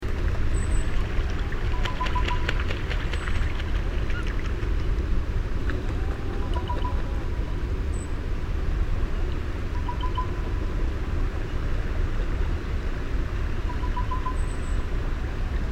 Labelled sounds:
Northern Raven (Corvus corax)
- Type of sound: call
- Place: Burgoyne Bay Park, Saltspring Island, BC, Canada
- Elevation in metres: 0
- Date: 2013-02-09 09:58